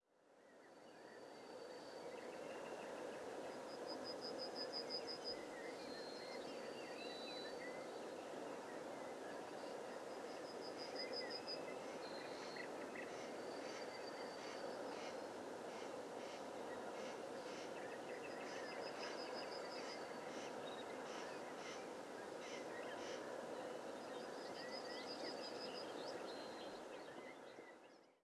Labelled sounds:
Corn Crake (Crex crex)
- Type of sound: song
- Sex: male
- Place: Landsort, Nynäshamn Municipality, Stockholms län, Sweden
- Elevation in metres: 10
- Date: 2023-05-29 03:00
- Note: Newly arrived male singing on passage